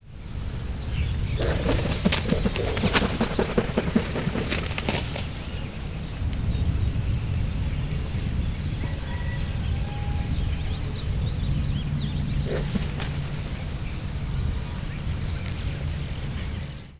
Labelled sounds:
Black Vulture (Coragyps atratus)
- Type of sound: wing flaps
- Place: Estrada do Sobradão, Rio Claro, São Paulo, Brazil
- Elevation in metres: 550
- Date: 2019-09-29 09:00